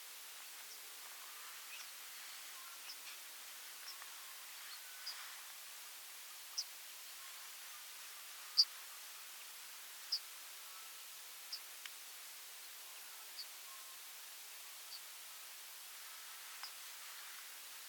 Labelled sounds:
Yellowhammer (Emberiza citrinella)
- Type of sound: aberrant, flight call, song, aberrant song
- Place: Kalmthout, Antwerpen, Vlaanderen, Belgium
- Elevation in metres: 30
- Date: 2018-11-02 00:00